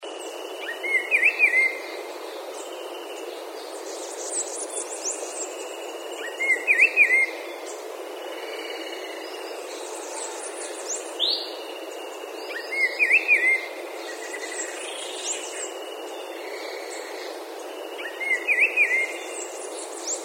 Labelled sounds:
Slate-colored Grosbeak (Saltator grossus)
- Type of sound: song
- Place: Pousada Rio Azul, PA, Brazil
- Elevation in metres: 220
- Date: 2008-07-15 06:48